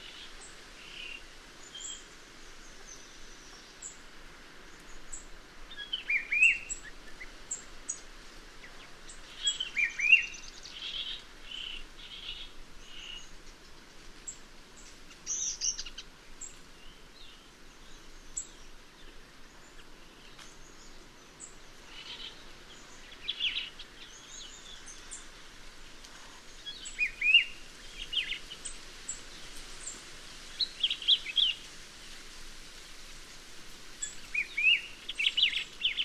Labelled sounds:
Red-tailed Vanga (Calicalicus madagascariensis)